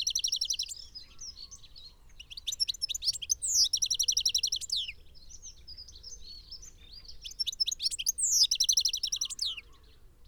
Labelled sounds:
European Goldfinch (Carduelis carduelis)